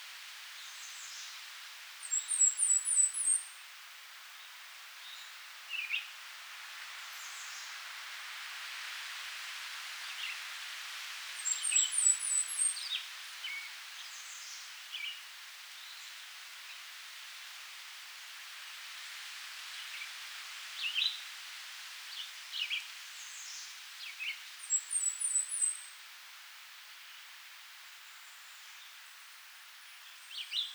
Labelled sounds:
Blackburnian Warbler (Setophaga fusca)
- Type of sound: song
- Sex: male
- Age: adult
- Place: Shenandoah NP, Lewis Mountain Campground, Page County, Virginia, United States
- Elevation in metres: 1100
- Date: 2023-05-19 14:02